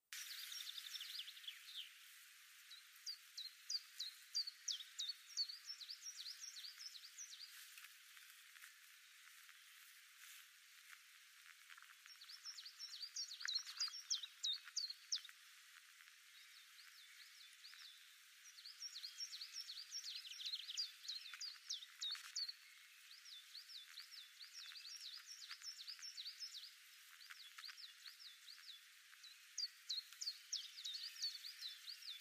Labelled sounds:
Common Chiffchaff (Phylloscopus collybita)
- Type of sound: song
- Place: Mittelsachsen (near Freiberg), Chemnitz, Sachsen, Germany
- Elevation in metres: 500
- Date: 2020-04-15 19:30
- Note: Chiffchaff singing at sunset in a silviculturally cultivated albeit not very dense part of the municipal woods of Freiberg, Saxony. Sitting at about seven metres height, the bird was altering perches once in a while